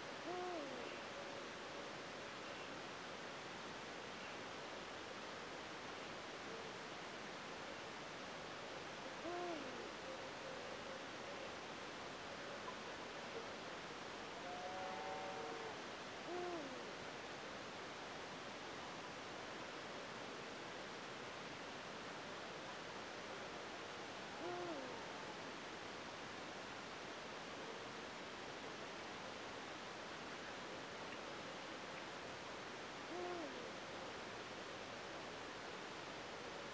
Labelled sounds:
Eurasian Eagle-Owl (Bubo bubo)
- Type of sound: song